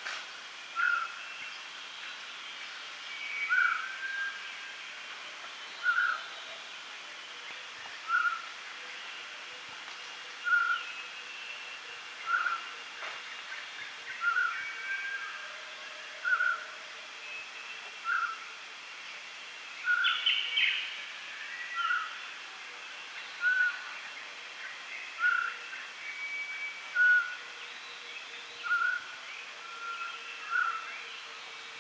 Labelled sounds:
Equatorial Akalat (Sheppardia aequatorialis)
- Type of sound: call